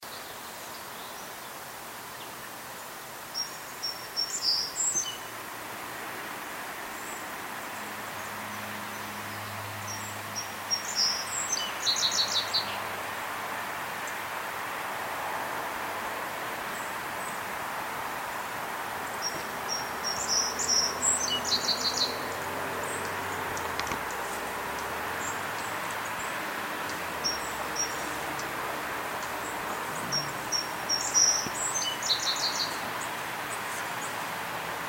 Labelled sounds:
Song Sparrow (Melospiza melodia)
- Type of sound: song
- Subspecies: melodia
- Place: Yard, Croton, New York, United States
- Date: 2013-11-02 7:45